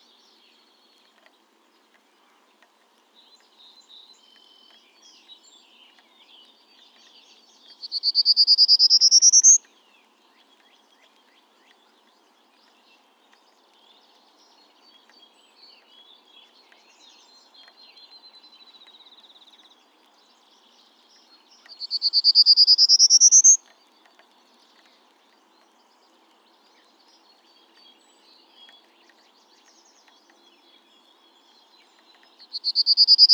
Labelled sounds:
Prairie Warbler (Setophaga discolor)
- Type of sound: song